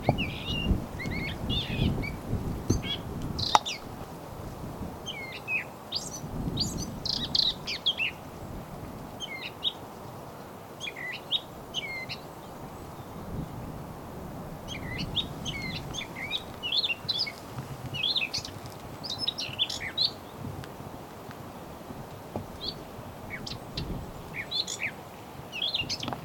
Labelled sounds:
Eurasian Blackcap (Sylvia atricapilla)
- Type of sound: song
- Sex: male
- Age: adult
- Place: Grand Parc Miribel Jonage (near Décines-Charpieu), Rhône, Auvergne-Rhône-Alpes, France
- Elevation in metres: 170
- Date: 2021-03-13 10:00